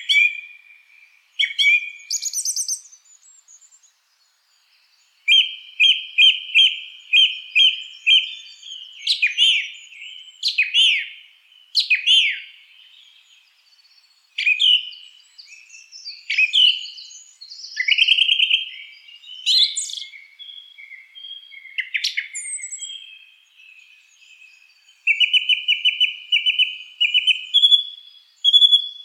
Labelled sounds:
Song Thrush (Turdus philomelos)
- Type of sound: song